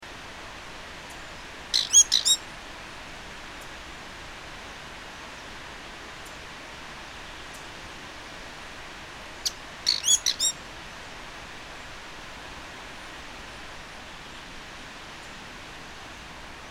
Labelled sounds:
Crested Ant Tanager (Habia cristata)
- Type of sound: call
- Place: Colombia RNA Las Tangaras, Choco, Colombia
- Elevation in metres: 1200
- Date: 2011-06-24 05:50